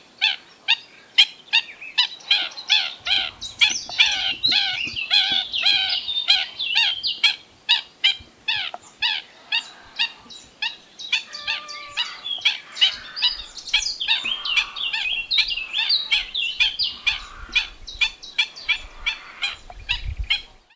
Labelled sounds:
Black-winged Stilt (Himantopus himantopus)
- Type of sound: call